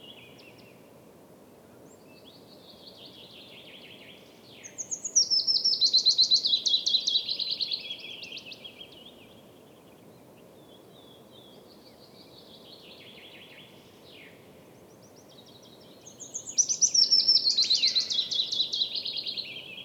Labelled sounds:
Willow Warbler (Phylloscopus trochilus)
- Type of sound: song